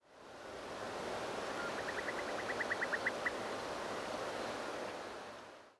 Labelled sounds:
Common Cuckoo (Cuculus canorus)
- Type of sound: nocturnal flight call
- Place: Tarnos, Landes, Nouvelle-Aquitaine, France
- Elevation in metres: 40
- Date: 2021-04-28 01:21